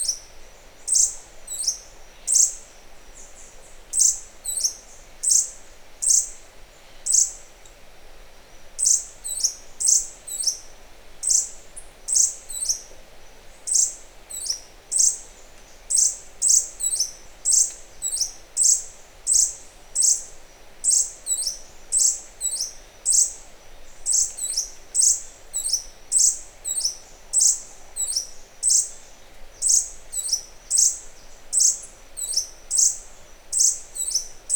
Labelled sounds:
Great-billed Hermit (Phaethornis malaris)
- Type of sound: song